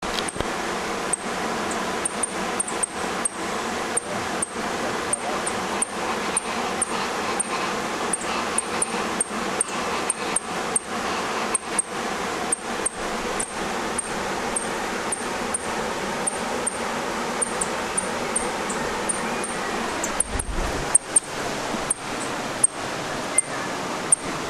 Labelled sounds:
Slate-throated Whitestart (Myioborus miniatus)
- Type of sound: begging call
- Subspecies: ballux
- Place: Reserva La Romera, Sabaneta, Antioquia, Colombia
- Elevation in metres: 1900
- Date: 2015-01-18 08:30
- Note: Begging calls from nestlings being fed by adults